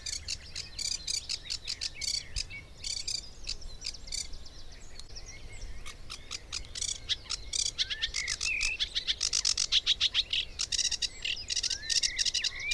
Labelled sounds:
Sedge Warbler (Acrocephalus schoenobaenus)
- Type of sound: song